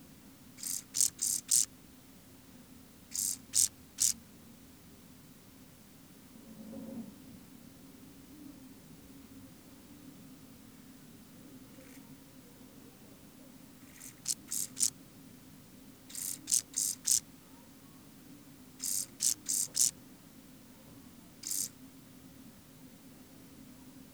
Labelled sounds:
Field Grasshopper (Chorthippus brunneus)
- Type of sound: rivalry song
- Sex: male
- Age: adult
- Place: Amsterdam, Geuzenveld, Netherlands
- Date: 1992-08-08
- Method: studio recording
- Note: rivaliserende mannen, op 0.00+1.51